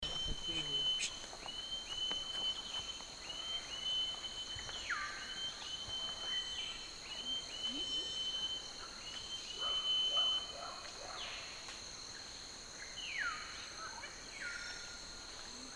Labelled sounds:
Black-tailed Monarch (Symposiachrus verticalis)
- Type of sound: call
- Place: Tuve, behind Kimbe Bay, New Britain, Papua New Guinea
- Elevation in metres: 200
- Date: 2009-08-19 08:30